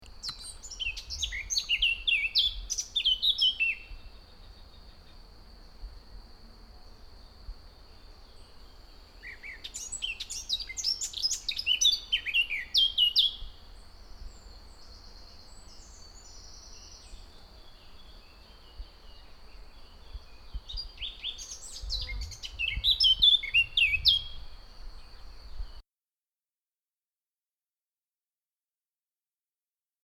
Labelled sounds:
Eurasian Blackcap (Sylvia atricapilla)
- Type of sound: song
- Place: Parc Chlorophile Ayros Arbouix, France
- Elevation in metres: 400
- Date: 2010-05-28